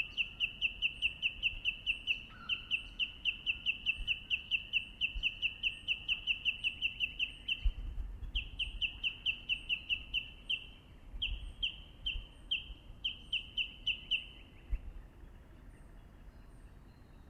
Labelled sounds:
White-throated Treecreeper (Cormobates leucophaea)
- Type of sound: Agitated Call